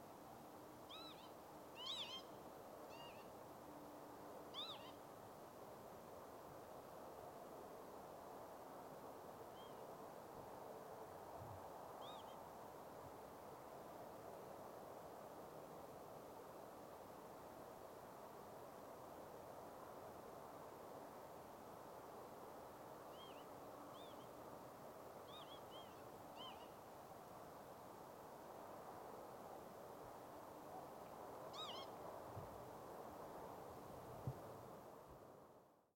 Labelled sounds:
Northern Lapwing (Vanellus vanellus)